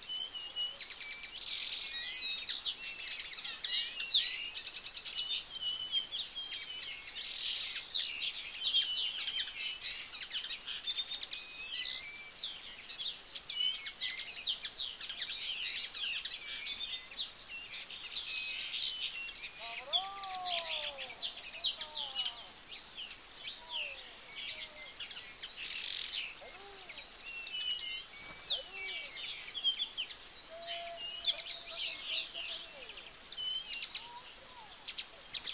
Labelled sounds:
Common Linnet (Linaria cannabina)